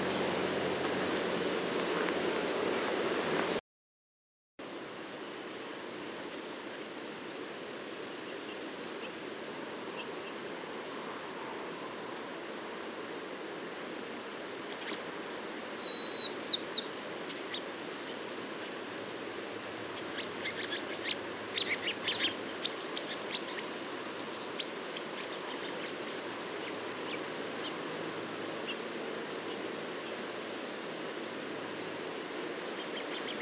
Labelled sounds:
Golden-crowned Sparrow (Zonotrichia atricapilla)
- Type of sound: song